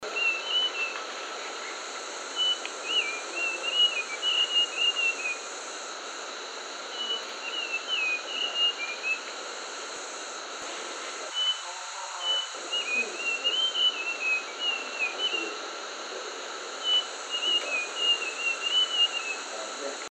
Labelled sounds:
Blue-fronted Blue Flycatcher (Cyornis hoevelli)
- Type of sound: song
- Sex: male
- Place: Sulawesi, Lore Lindu, Danau Tambing, Indonesia
- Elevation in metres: 1700
- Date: 2014-10-03 12:15